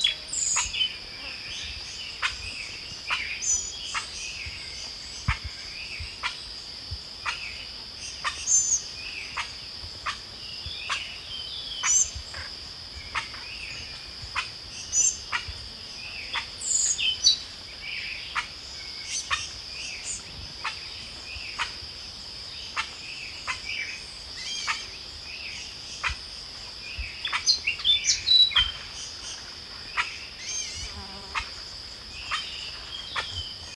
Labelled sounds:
Crested Oropendola (Psarocolius decumanus)
- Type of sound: call